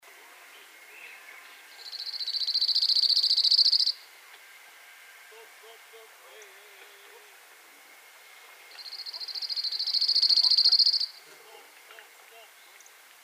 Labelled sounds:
Cirl Bunting (Emberiza cirlus)
- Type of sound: song
- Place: Brač, Loziska, Harbour, Croatia
- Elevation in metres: 100
- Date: 2019-06-17 13:30